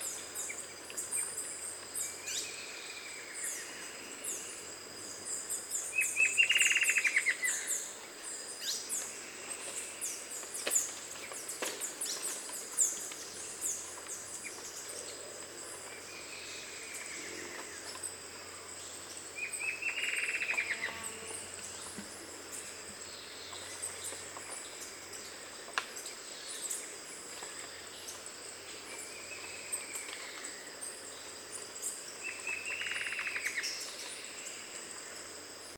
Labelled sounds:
Rufous-margined Antwren (Herpsilochmus rufimarginatus)